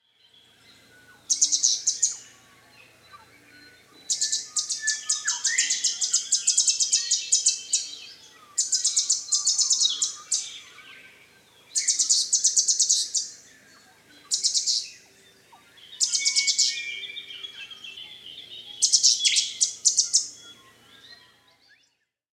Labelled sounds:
Yellow Thornbill (Acanthiza nana)
- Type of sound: call
- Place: Nyngan, New South Wales, Australia
- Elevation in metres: 180
- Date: 2015-10-12 08:00